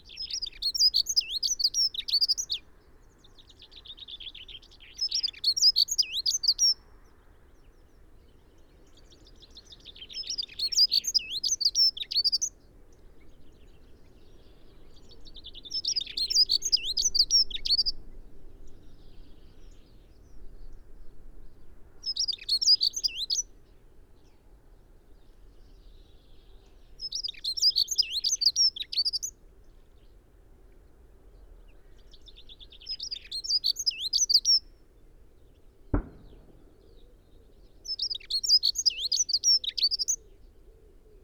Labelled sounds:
Dunnock (Prunella modularis)
- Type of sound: song